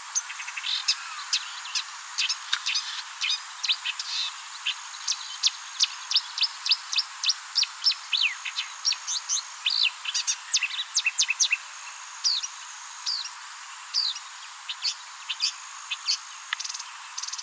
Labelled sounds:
Marsh Warbler (Acrocephalus palustris)
- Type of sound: song